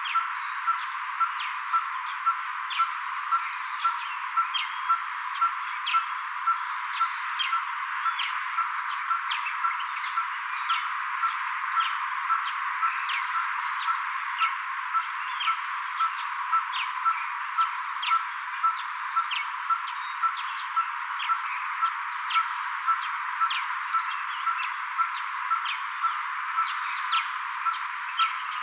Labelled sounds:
Red-fronted Tinkerbird (Pogoniulus pusillus)
- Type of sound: song